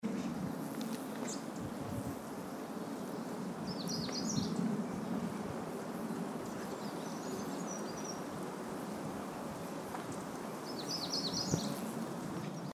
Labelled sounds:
Canada Warbler (Cardellina canadensis)
- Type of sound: song, subsong
- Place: Caroline (near Brooktondale), Tompkins County, New York, United States
- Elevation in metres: 380
- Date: 2020-05-20 11:00